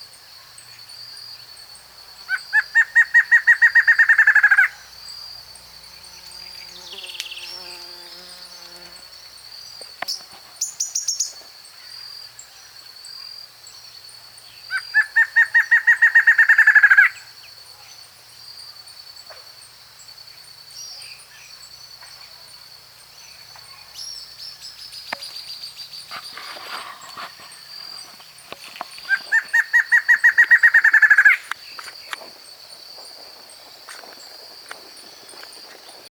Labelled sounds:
Chestnut-backed Antshrike (Thamnophilus palliatus)
- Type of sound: song